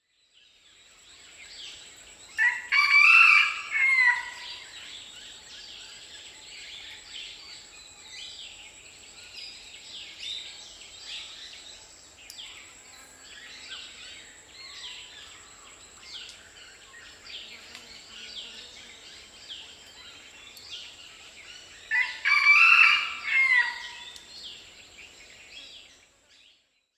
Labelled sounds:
Red Junglefowl (Gallus gallus)
- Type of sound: song
- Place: Bardia National Park, Bheri, Mid-Western Region, Nepal
- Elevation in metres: 160
- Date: 2013-01-09 10:00